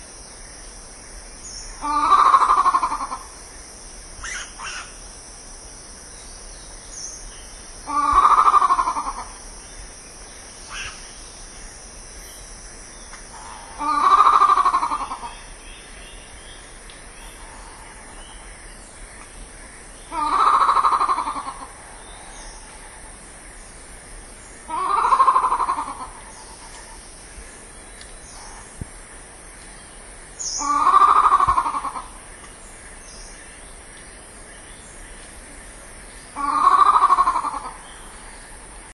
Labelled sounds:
Grey Peacock-Pheasant (Polyplectron bicalcaratum)
- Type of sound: call